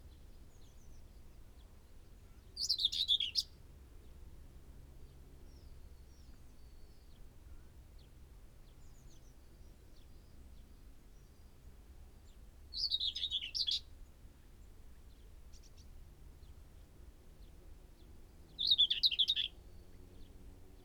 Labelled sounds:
Common Whitethroat (Curruca communis)
- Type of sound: song
- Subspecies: communis
- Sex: male
- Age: adult
- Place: Ryedale District (near Malton), North Yorkshire, England, United Kingdom
- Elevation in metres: 170
- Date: 2021-07-22 07:16